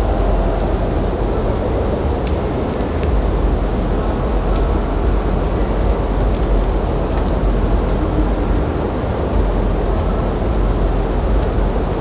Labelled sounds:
Ural Owl (Strix uralensis)
- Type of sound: song